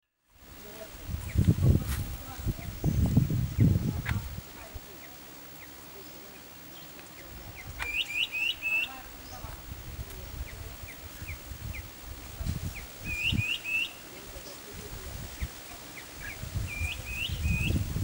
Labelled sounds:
Common Woodshrike (Tephrodornis pondicerianus)
- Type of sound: call
- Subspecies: pondicerianus
- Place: Sinhagad Valley, Pune, Maharashtra, India
- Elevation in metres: 1200
- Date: 2026-01-14 15:02